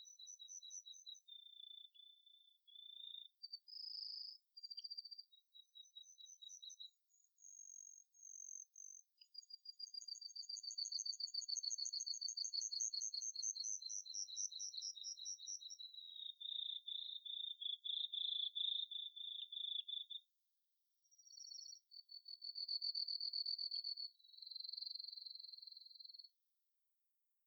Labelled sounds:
Brewer's Sparrow (Spizella breweri)
- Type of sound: song